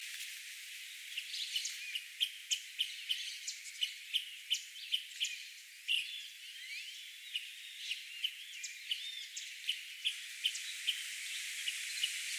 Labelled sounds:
Brown-crested Flycatcher (Myiarchus tyrannulus)
- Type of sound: call
- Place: Playa Flamingo, Guanacaste, Costa Rica
- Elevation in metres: 0
- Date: 2015-03-25 06:00
- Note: This is replacing a previous incorrect file I uploaded. At a loss with these Myiarchus sp. It is hard to find examples in xeno-canto that show the trill/whistle. And to my untrained ear they all kind off sound like Great-Crested Flycatcher